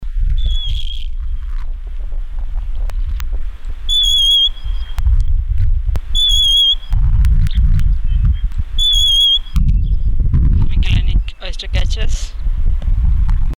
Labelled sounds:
Magellanic Oystercatcher (Haematopus leucopodus)
- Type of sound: call
- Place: San Sebastián, Tierra del Fuego, Río Grande, Tierra del Fuego, Argentina
- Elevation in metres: 40
- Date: 2005-01-21 09:30
- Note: Filtered noise